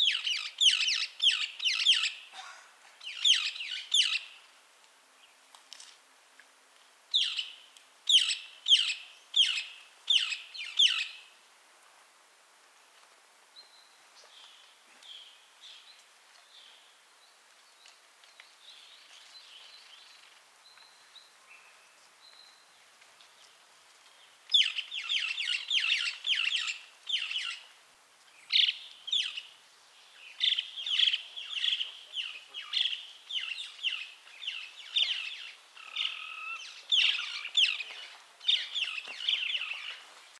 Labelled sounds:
Boat-billed Flycatcher (Megarynchus pitangua)